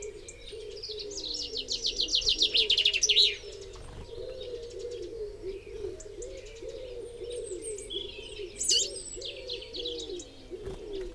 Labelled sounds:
Common Chaffinch (Fringilla coelebs)
- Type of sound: song